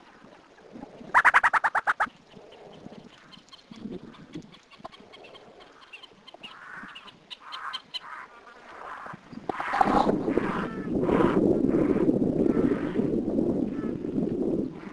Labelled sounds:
Burrowing Owl (Athene cunicularia)
- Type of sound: song
- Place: Los Llanos - Hato el Cedral, Venezuela
- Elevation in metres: 90
- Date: 2011-04-13 00:00